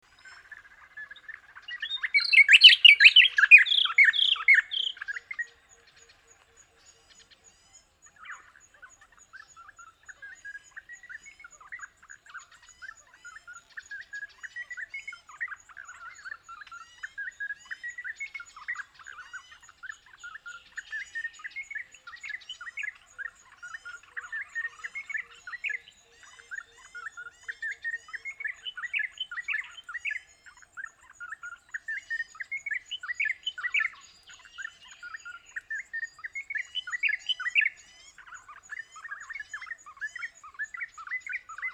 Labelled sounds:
White-browed Robin-Chat (Cossypha heuglini)
- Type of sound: song
- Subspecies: heuglini
- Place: Airport Road, Gambela, Ethiopia
- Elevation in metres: 500
- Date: 2014-12-16 08:20